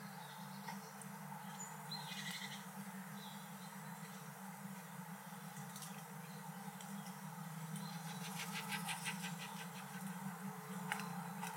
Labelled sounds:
Great Tit (Parus major)
- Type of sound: alarm call